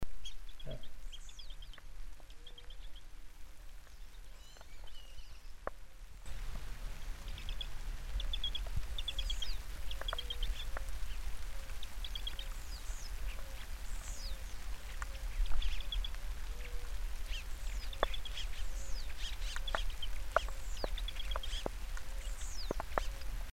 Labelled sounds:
Grey-breasted Crake (Laterallus exilis)
- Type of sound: song
- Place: Paso Blanco, Panama
- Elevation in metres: 0
- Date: 2015-08-17 11:30